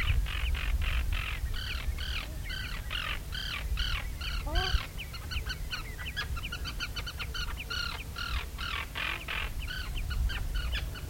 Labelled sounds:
Common Tern (Sterna hirundo)
- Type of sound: call